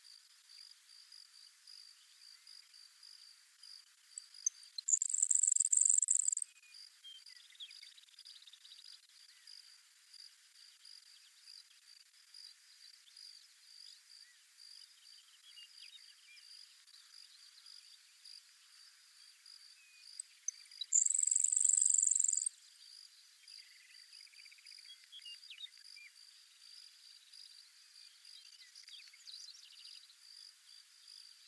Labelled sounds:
Grasshopper Sparrow (Ammodramus savannarum)
- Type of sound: song